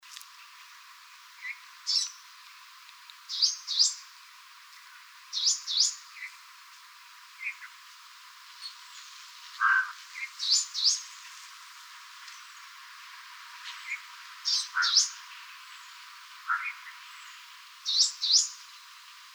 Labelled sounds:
Purple Sunbird (Cinnyris asiaticus)
- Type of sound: call, song
- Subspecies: asiaticus
- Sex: male
- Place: Kalapet, Villupuram, Tamil Nadu, India
- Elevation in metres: 30
- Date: 2014-08-22 12:30
- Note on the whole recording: Was the recording modified significantly? No. Habitat: Degraded Scrub Forest Behavior: Single male, sitting on an exposed perch. At 1.05 Min, 1.40 Min and 2.23 Min, the male bursts into extended duration and a song. These instances what appeared to be a female kept approaching the male, and then would fly away sit on a different perch and observe the male carefully